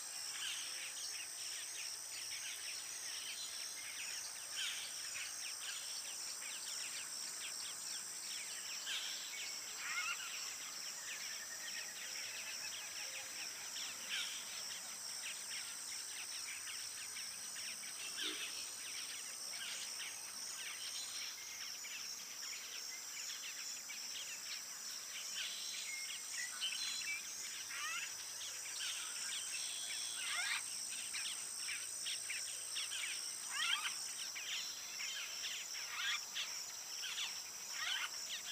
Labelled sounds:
Smooth-billed Ani (Crotophaga ani)
- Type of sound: call